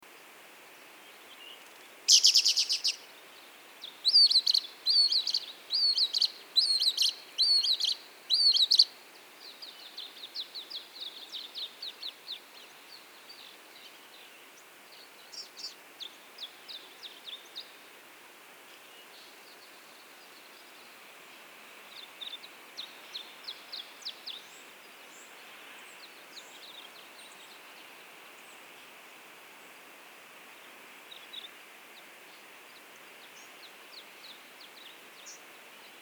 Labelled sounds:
Cape Rockjumper (Chaetops frenatus)
- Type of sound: song
- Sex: female, male
- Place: Porter Rd, S of Roo Els, Overberg District Municipality, Western Cape, South Africa
- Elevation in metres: 10
- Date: 2019-11-20 06:40